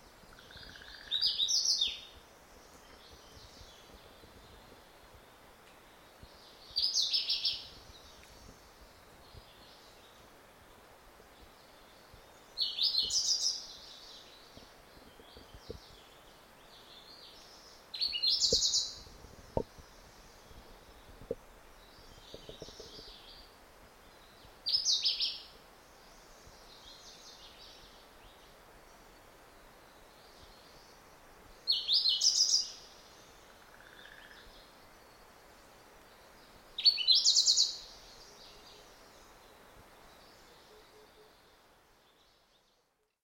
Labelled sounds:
Martens's Warbler (Phylloscopus omeiensis)
- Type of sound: song